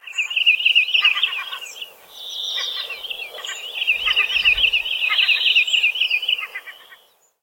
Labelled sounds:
Wood Sandpiper (Tringa glareola)
- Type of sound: song
- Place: Kuusamo, Koillismaa, Northern Ostrobothnia, Finland
- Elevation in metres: 260
- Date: 2008-06-04 07:00